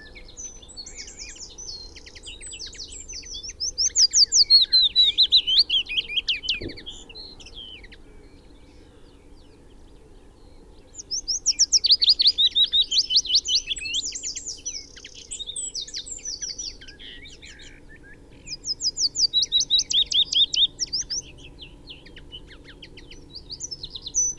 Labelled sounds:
Willow Warbler (Phylloscopus trochilus)
- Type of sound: song